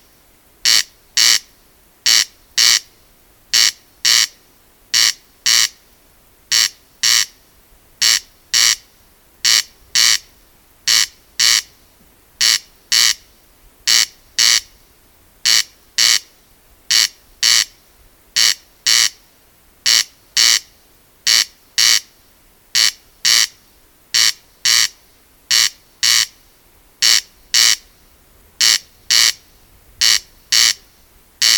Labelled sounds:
Corn Crake (Crex crex)
- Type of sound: song